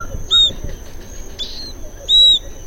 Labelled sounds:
Northern Beardless Tyrannulet (Camptostoma imberbe)
- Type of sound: call
- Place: Mecayapan, Mecayapan, Veracruz, Mexico
- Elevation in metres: 320
- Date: 2017-06-27 08:30